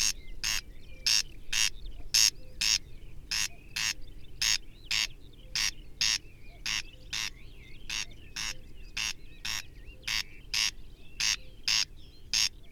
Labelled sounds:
Corn Crake (Crex crex)
- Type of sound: song